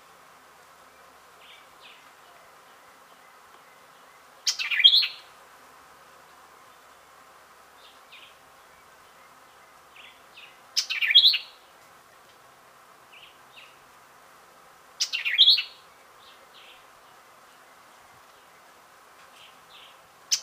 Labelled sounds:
White-eyed Vireo (Vireo griseus)